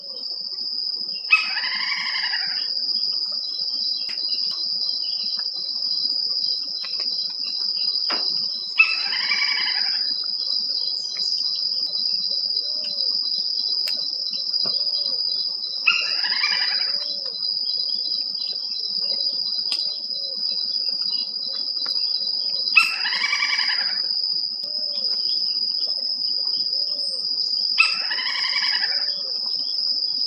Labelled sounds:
Lineated Woodpecker (Dryocopus lineatus)
- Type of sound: song
- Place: Anhembi, São Paulo, Brazil
- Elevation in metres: 550
- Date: 2019-05-12 08:30